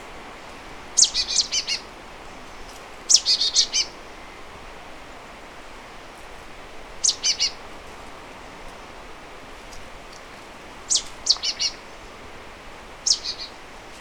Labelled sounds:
Marsh Tit (Poecile palustris)
- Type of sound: call
- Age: adult
- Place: Arrondissement de Saint-Gaudens (near Aspet), Haute-Garonne, Occitanie, France
- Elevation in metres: 440
- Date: 2023-07-26 07:30